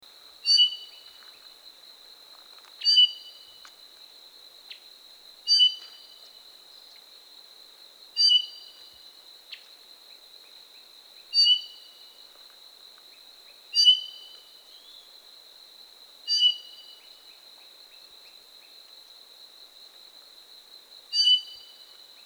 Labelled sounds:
Brown-backed Solitaire (Myadestes occidentalis)
- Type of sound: call
- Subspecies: oberholseri
- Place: Oaxaca, Teotitlan de Valle, Mexico
- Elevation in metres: 1800
- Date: 2015-03-29 06:03